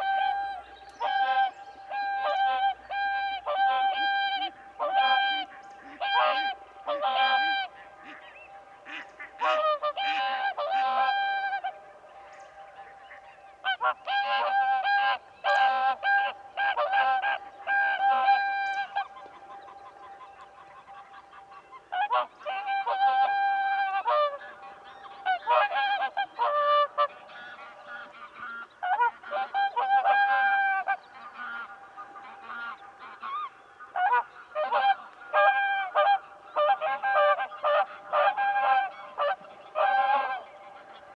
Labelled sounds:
Whooper Swan (Cygnus cygnus)
- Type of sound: call